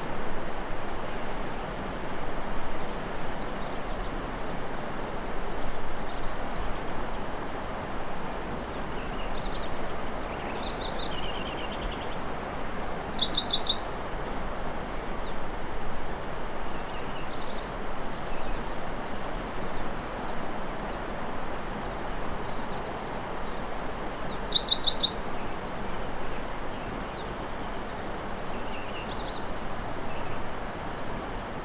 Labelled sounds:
MacGillivray's Warbler (Geothlypis tolmiei)
- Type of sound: song